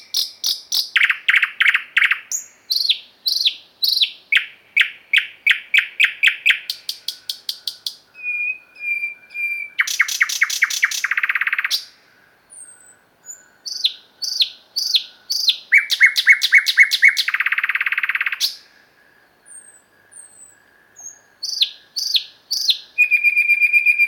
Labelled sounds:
Thrush Nightingale (Luscinia luscinia)
- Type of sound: song